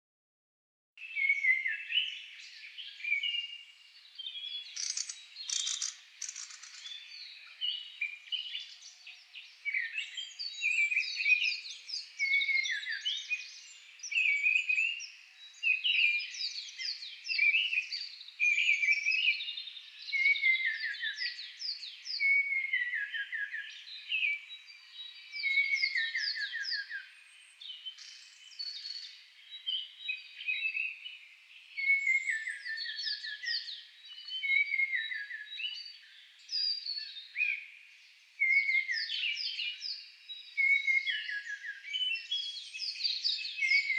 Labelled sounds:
Mistle Thrush (Turdus viscivorus)
- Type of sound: alarm call, flight call, song
- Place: Hagenheimer Wald near Hofstetten, Landsberg /Lech, Oberbayern, Bayern, Germany
- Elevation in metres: 700
- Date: 2011-04-02 06:22
- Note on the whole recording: Mistle Thrush singing long sequences of the düdüdü-motive